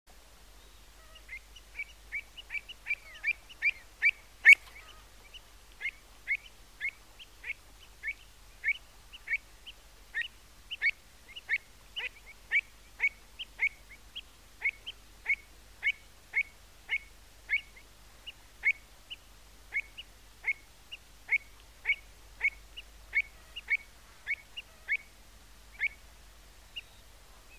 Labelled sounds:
Pied Avocet (Recurvirostra avosetta)
- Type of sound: call
- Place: salinas de bonanza, sanlúcar de barrameda, cádiz, andalucía, Spain
- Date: 2016-08-07
- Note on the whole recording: Grabado por audiotrampeo en una tabla de cristalización de salinas